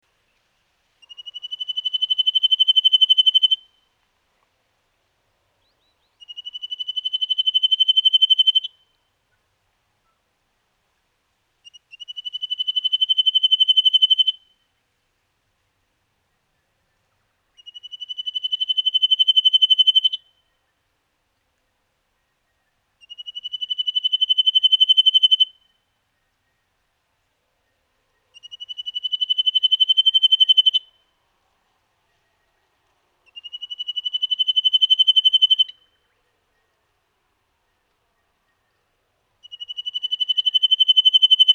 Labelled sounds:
Chestnut Quail-thrush (Cinclosoma castanotum)
- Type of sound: song
- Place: Nowingi Track, Hattah-Kulkyne National Park, Victoria, Australia
- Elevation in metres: 60
- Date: 2016-01-18 07:15
- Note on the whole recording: songs from the same male as in XC329684, while it was perched just off the ground